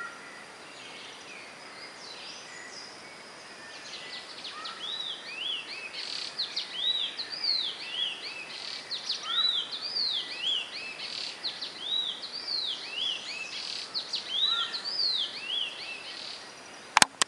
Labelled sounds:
Black-headed Tanager (Stilpnia cyanoptera)
- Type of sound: song